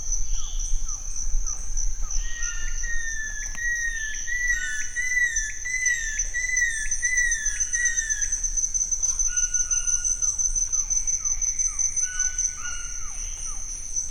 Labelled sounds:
Black-throated Antshrike (Frederickena viridis)
- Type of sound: song